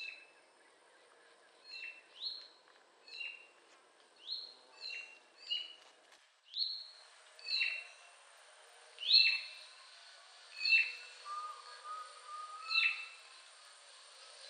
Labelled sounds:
Hauxwell's Thrush (Turdus hauxwelli)
- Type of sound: song